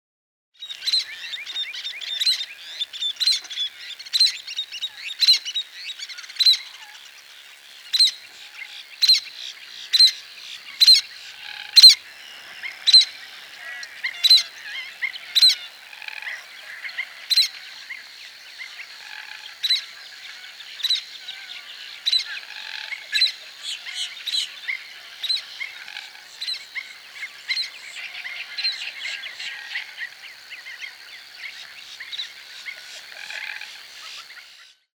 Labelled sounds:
Least Tern (Sternula antillarum)
- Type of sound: flight call
- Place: Viera Wetlands, Florida, United States
- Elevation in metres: 10
- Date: 2014-04-20 08:16
- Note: one of a pair of birds flying over freshwater marsh is calling and carrying a fish